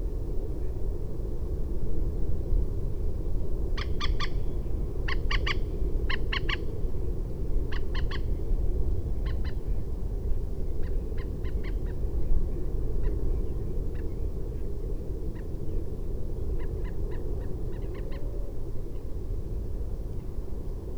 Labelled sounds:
Common Moorhen (Gallinula chloropus)
- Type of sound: flight call
- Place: Tacumshin Lake (East End), County Wexford, Ireland
- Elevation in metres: 0
- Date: 2024-04-13 23:30